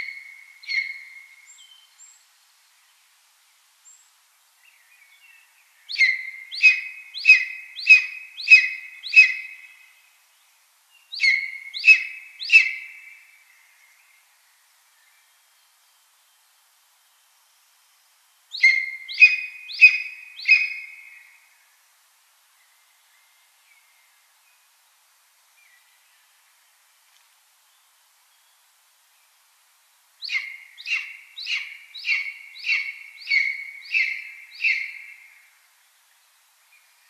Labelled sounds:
Lesser Spotted Eagle (Clanga pomarina)
- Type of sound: call